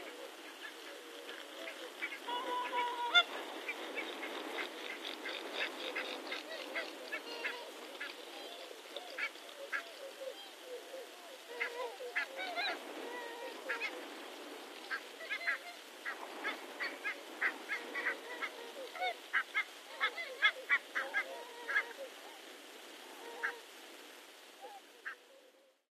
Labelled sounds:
Tundra Swan (Cygnus columbianus)
- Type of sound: flight call